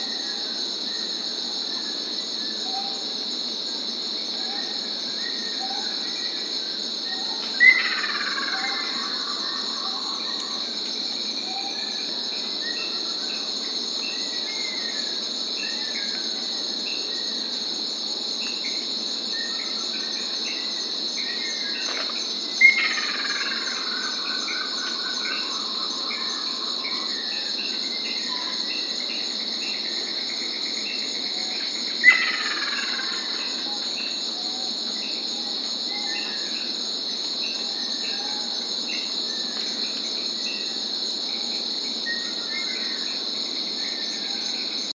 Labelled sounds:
Ruddy Kingfisher (Halcyon coromanda)
- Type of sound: song